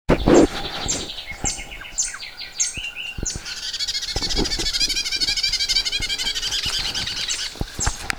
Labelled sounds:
Scarlet-bellied Mountain Tanager (Anisognathus igniventris)
- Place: Guasca, Cundinamarca, Colombia
- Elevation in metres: 3600
- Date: 2016-10-15 06:30